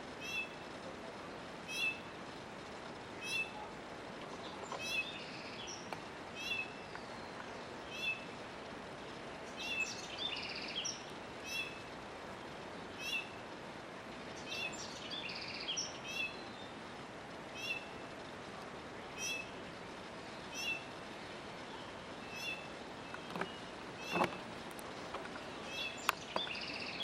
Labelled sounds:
Brown-backed Solitaire (Myadestes occidentalis)
- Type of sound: call